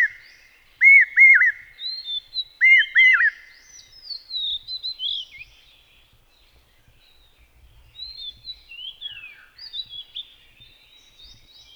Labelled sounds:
Large Hawk-Cuckoo (Hierococcyx sparverioides)
- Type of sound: song